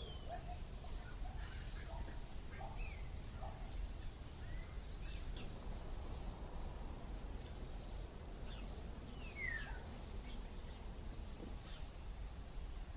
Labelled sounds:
Spotless Starling (Sturnus unicolor)